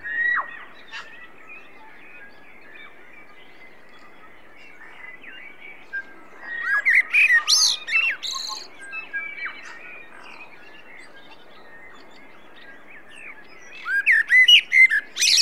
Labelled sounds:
Common Blackbird (Turdus merula)
- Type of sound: song